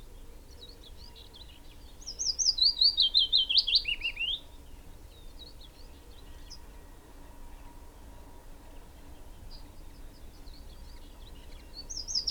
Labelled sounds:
Willow Warbler (Phylloscopus trochilus)
- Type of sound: song